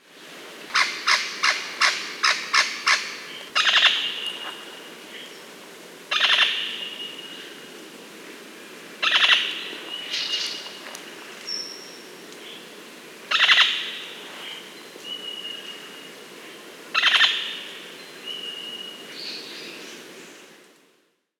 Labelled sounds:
Red-capped Parrot (Purpureicephalus spurius)
- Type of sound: call
- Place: Tomingley Rd, Dryandra Woodland, Western Australia, Australia
- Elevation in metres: 340
- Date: 2017-07-25 08:00